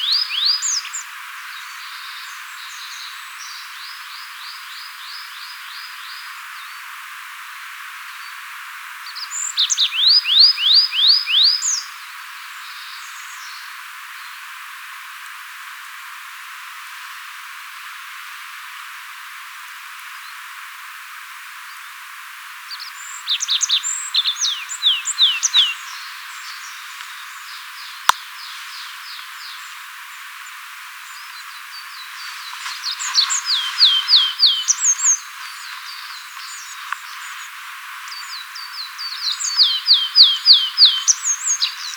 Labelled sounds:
Olive-backed Pipit (Anthus hodgsoni)
- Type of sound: song